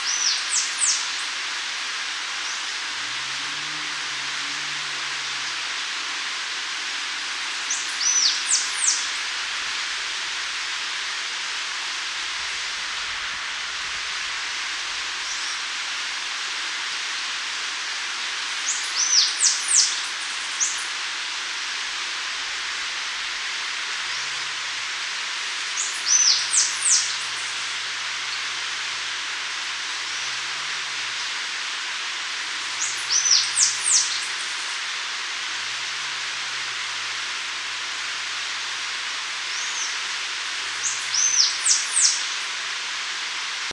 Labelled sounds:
Bananaquit (Coereba flaveola)
- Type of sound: song